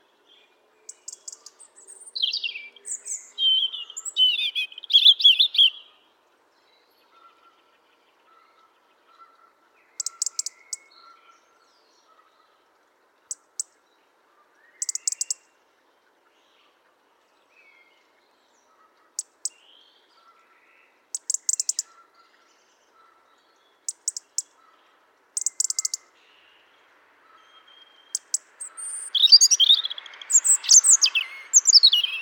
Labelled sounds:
European Robin (Erithacus rubecula)
- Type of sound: call, song
- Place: Geel, Antwerpen, Vlaanderen, Belgium
- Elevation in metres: 20
- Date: 2021-03-05 19:55